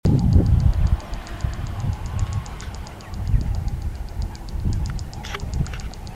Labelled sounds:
Wren-like Rushbird (Phleocryptes melanops)
- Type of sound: song
- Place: Laguna Torca, Curicó Province, Maule Region, Chile
- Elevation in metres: 30
- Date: 2013-08-19 14:30